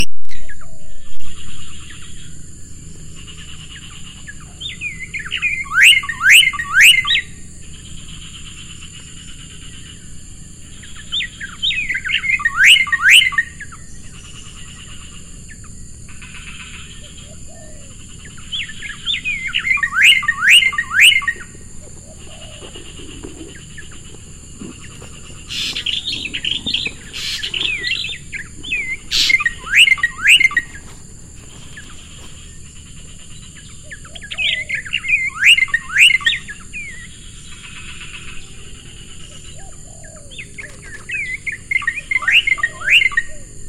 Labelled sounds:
Greater Racket-tailed Drongo (Dicrurus paradiseus)
- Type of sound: song
- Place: Linggi, Simeulue, Indonesia
- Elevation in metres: 50
- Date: 2019-07-09 16:00